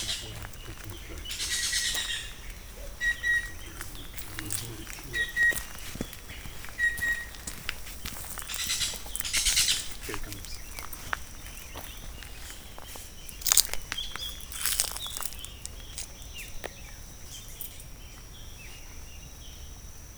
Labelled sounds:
Chestnut-winged Cuckoo (Clamator coromandus)
- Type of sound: call